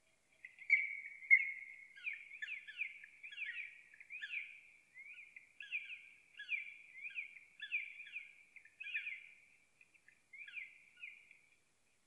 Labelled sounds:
Grey-headed Woodpecker (Picus canus)
- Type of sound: aberrant
- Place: Günser Gebirge, Austria
- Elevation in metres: 600
- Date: 2024-02-17 06:45